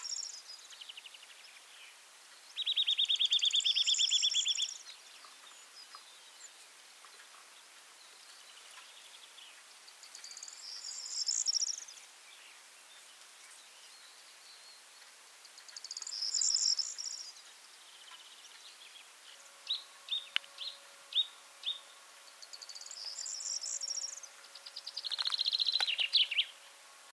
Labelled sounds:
Eurasian Nuthatch (Sitta europaea)
- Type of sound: song